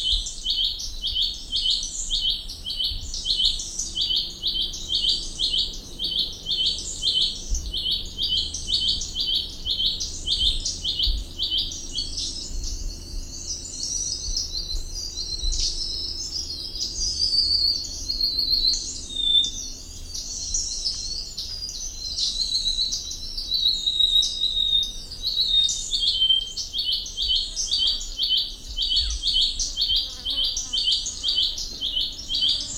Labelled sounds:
Giant White-eye (Megazosterops palauensis)
- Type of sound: song